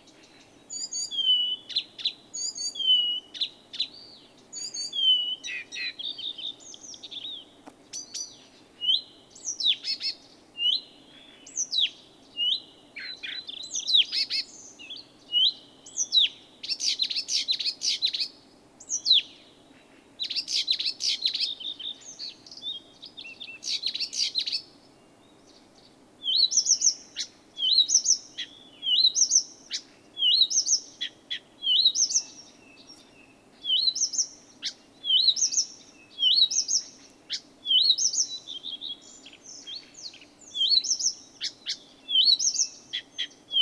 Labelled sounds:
Blyth's Reed Warbler (Acrocephalus dumetorum)